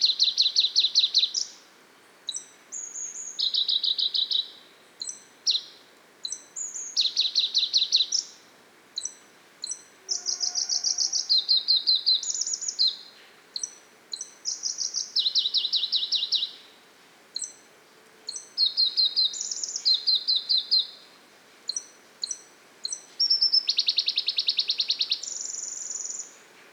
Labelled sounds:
Pallas's Leaf Warbler (Phylloscopus proregulus)
- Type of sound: song